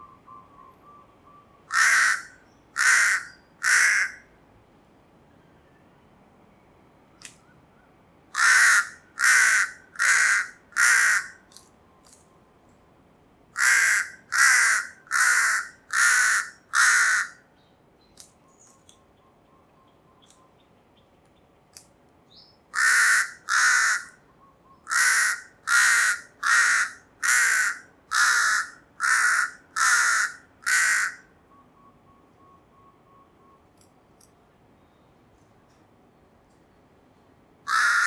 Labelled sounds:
Large-billed Crow (Corvus macrorhynchos)
- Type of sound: call
- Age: adult
- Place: Department of Public Relations, Bangkok, Thailand
- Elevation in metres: 0
- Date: 2023-12-11 14:30
- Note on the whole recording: Certainly the same bird I encountered much earlier this year when it was nesting, very aggressive and dive-bombing me. The twig snap sounds between calls is the bird manipulating some twigs on the tree